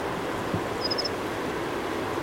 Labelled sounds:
Dunnock (Prunella modularis)
- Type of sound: call
- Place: Glatved Beach, Norddjurs Municipality, Central Denmark Region, Denmark
- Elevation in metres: 0
- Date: 2016-11-13 15:30